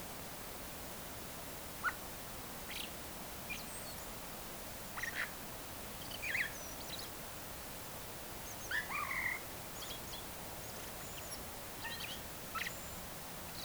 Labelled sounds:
Common Blackbird (Turdus merula)